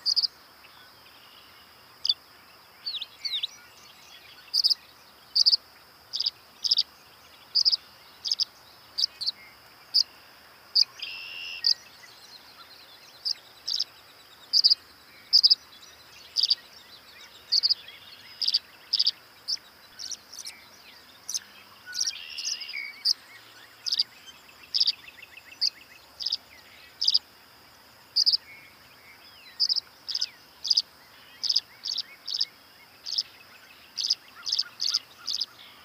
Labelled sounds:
Tree Swallow (Tachycineta bicolor)